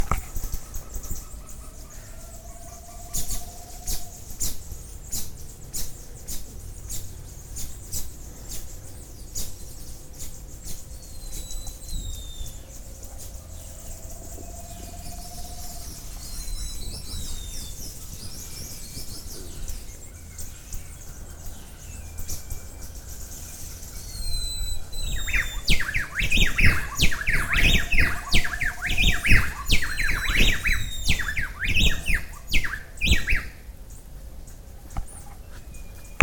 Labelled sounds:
Plain-tailed Wren (Pheugopedius euophrys)
- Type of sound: song
- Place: Manantial track, Cerro Blanco Reserve, 8km WSW Otavalo, Imbabura Province, Ecuador
- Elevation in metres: 3200
- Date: 2016-12-01 07:00